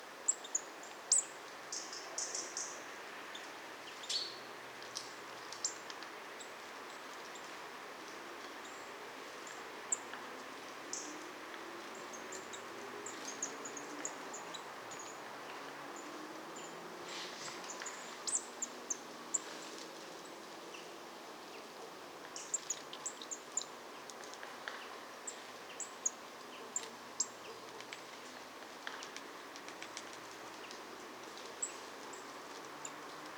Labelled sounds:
Marsh Tit (Poecile palustris)
- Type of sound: call, flight call
- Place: Dampierre-en-Yvelines, Yvelines, Île-de-France, France
- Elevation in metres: 100
- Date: 2020-01-25 09:00